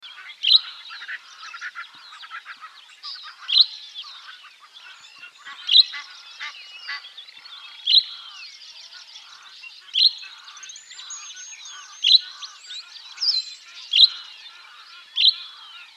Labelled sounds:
Cape Sparrow (Passer melanurus)
- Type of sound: call
- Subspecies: melanurus
- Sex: male
- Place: Aloe Canyons area, Swellendam Local Municipality, Overberg District Municipality, Western Cape, South Africa
- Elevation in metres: 90
- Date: 2019-11-19 05:26